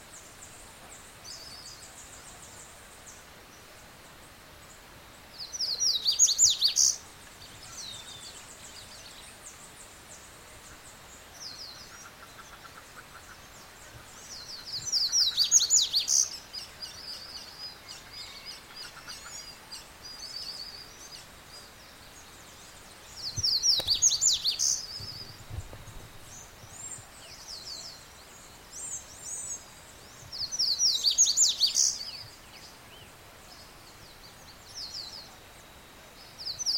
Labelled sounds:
Yellow-bellied Seedeater (Sporophila nigricollis)
- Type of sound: song